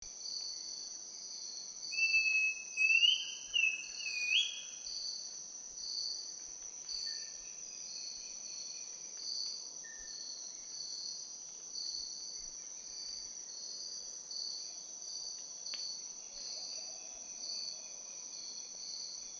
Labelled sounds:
Brown-winged Schiffornis (Schiffornis turdina)
- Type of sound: song
- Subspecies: turdina
- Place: Porto Seguro, Bahia, Brazil
- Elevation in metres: 80
- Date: 2013-10-22 07:00
- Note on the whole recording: FCF01086 - Fonoteca Casa da Floresta